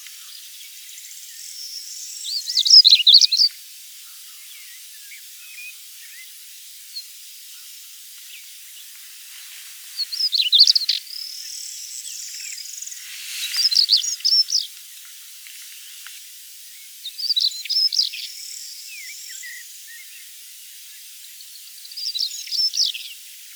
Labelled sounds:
European Stonechat (Saxicola rubicola)
- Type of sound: song
- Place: Montaud, Hérault, Occitanie, France
- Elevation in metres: 120
- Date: 2017-05-27 19:00